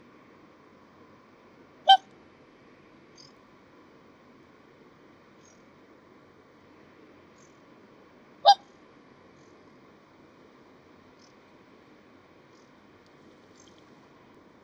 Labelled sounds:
Whooper Swan (Cygnus cygnus)
- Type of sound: call
- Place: Tähtvere Parish, Tartu maakond, Estonia
- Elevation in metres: 30
- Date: 2020-07-06 21:00